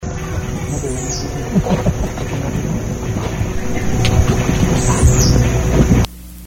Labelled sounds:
Blue-black Grassquit (Volatinia jacarina)
- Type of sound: song
- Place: Soata (Reserva de Aves para Amazilia castaneiventris y Macroagelaius), Colombia
- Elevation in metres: 1900
- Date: 2005-12-21 08:00
- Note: Macho adelantando despliegues en pastizal